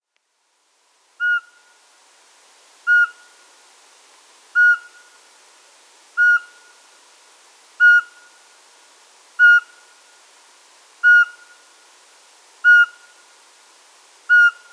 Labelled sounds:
Eurasian Pygmy Owl (Glaucidium passerinum)
- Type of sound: song
- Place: Tromsdalen, Verdal, Nord-Trøndelag, Norway
- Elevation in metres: 260
- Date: 2017-01-27 16:30